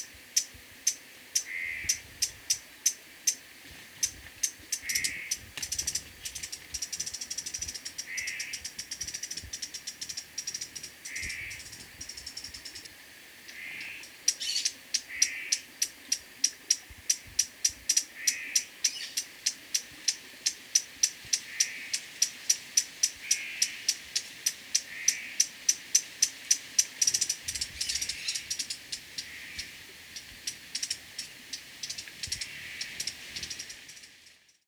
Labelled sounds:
Violet-capped Woodnymph (Thalurania glaucopis)
- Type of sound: song